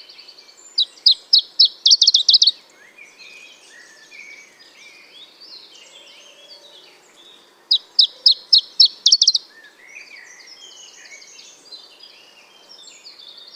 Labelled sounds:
Iberian Chiffchaff (Phylloscopus ibericus)
- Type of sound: Song